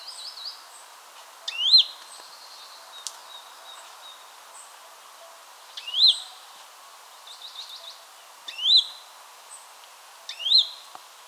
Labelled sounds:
Western Bonelli's Warbler (Phylloscopus bonelli)
- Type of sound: call, song
- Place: Sierra de Cádiz (near Grazalema), Cádiz, Andalucía, Spain
- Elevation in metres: 750
- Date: 2018-05-26 13:00